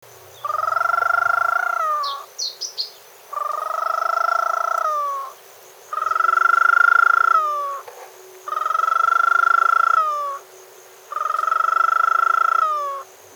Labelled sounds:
Ash-throated Crake (Mustelirallus albicollis)
- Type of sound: call
- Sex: male
- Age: adult
- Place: Aracruz, Espírito Santo, Brazil
- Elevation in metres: 0
- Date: 2019-09-21 06:00
- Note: FCF 2774